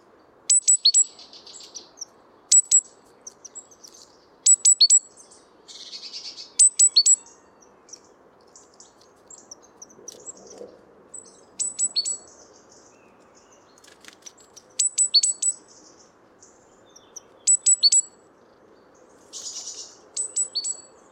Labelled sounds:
Great Tit (Parus major)
- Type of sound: call